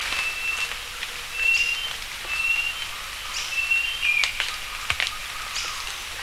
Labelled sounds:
Black-fronted Piping Guan (Pipile jacutinga)
- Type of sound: song
- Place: Intervales National Park, Sao Paulo, Brazil
- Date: 2004-08-06 05:45
- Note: ID certainty 90%. (Archiv. tape 331 side B track 18 seq. B)